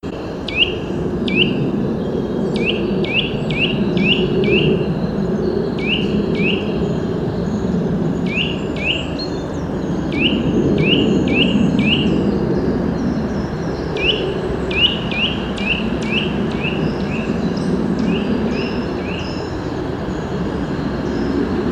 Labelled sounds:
Eurasian Nuthatch (Sitta europaea)
- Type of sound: call
- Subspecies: caesia
- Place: Baarn, Baarn, Utrecht, Netherlands
- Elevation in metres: 10
- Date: 2021-03-26 10:00